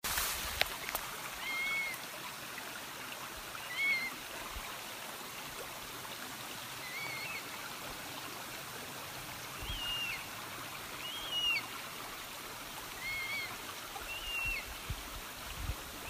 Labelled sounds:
Ferruginous Hawk (Buteo regalis)
- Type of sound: call, flight call
- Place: Winnemucca, Humboldt County, Nevada, United States
- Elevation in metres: 2100
- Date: 2016-07-08 08:30
- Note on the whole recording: Two dark morph birds, I think an adult and a juvenile, soaring about 80ft overhead. Two other light morph birds were seen in the immediate area and I assumed all four birds were part of a family group. Habitat was sagebrush steppe on nearby slopes transitioning into overgrazed grazing land in valley. At one point saw one of the birds fly to a cliffside nest nearby but uncertain as to whether it was active. Location not exact to protect birds from potential falconry poaching but location is also on private land so is inaccessible. Amplified and high pass filter with Audacity